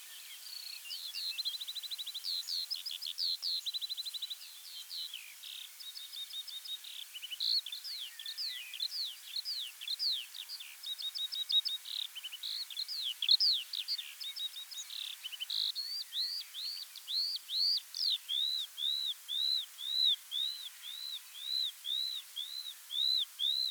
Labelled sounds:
Eurasian Skylark (Alauda arvensis)
- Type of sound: song